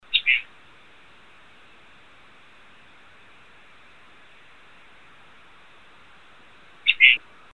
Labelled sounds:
Lesser Elaenia (Elaenia chiriquensis)
- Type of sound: call
- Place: Alto da Boa Vista - Serra do Cipó, Minas Gerais State, Brazil
- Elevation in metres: 1200
- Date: 2007-09-23 08:45